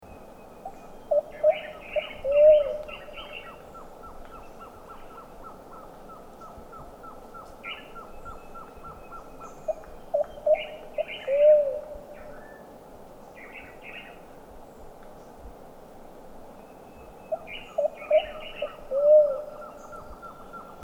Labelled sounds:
Plumbeous Pigeon (Patagioenas plumbea)
- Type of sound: song
- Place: Monte Alegre, Telêmaco Borba, Paraná, Brazil
- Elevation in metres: 850
- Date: 2012-07-31 16:00